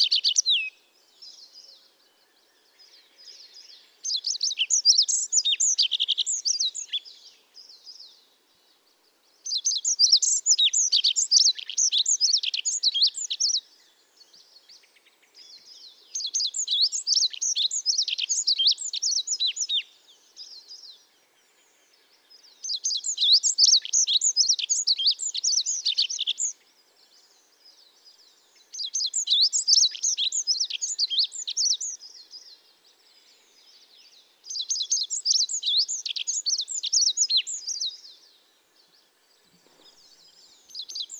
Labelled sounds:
Olive-backed Pipit (Anthus hodgsoni)
- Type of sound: song